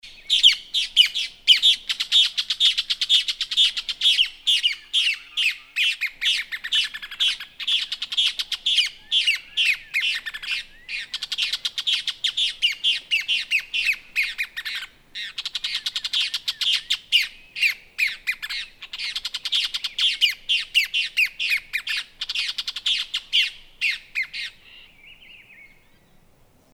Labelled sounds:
Caatinga Cacholote (Pseudoseisura cristata)
- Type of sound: canto
- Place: Fazenda Logradouro, Quixada-CE, Ceará, Brazil
- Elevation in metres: 190
- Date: 2017-01-27 06:25